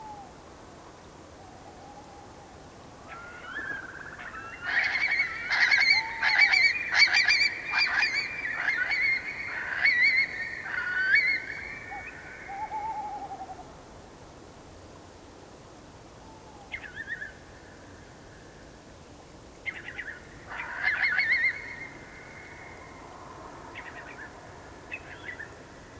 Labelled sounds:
Eurasian Curlew (Numenius arquata)
- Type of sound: call, song
- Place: Plougastel-Daoulas, Finistère, Bretagne, France
- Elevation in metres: 10
- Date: 2021-01-07 07:32